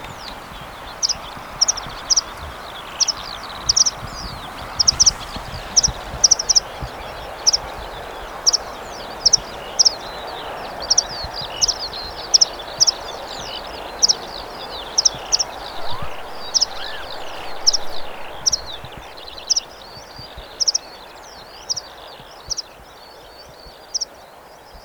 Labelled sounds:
Meadow Pipit (Anthus pratensis)
- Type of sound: song
- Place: Gedser Odde, Gedser Point, most southern point of Scandinavia, Denmark
- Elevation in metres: 8
- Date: 2014-05-24 05:10
- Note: Adult calling at breeding area - the adult is close to nest